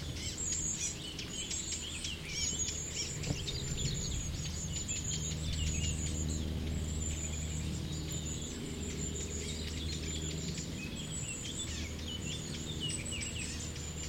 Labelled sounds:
Long-tailed Tit (Aegithalos caudatus)